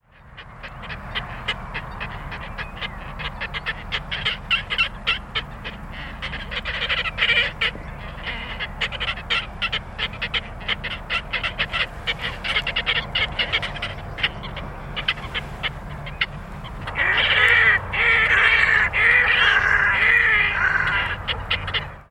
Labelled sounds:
Red-necked Grebe (Podiceps grisegena)
- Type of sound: alarm call, call
- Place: Linumer Teiche, Ostprignitz-Ruppin (near Fehrbellin), Brandenburg, Germany
- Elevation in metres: 30
- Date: 2012-04-20 00:00